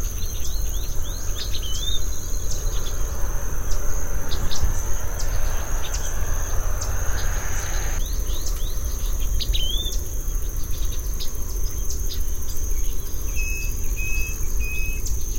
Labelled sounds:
Eastern Wood Pewee (Contopus virens)